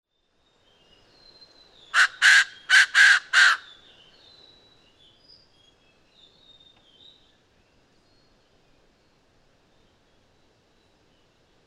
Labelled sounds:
Koklass Pheasant (Pucrasia macrolopha)
- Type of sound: song
- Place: Kanchula Kharak, Uttarakhand, India
- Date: 2019-04-21 5:05